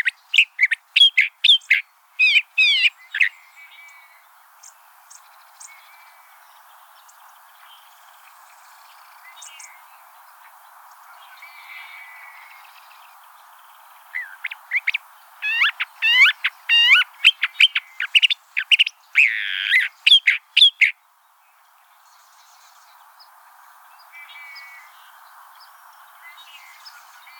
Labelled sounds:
California Thrasher (Toxostoma redivivum)
- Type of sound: song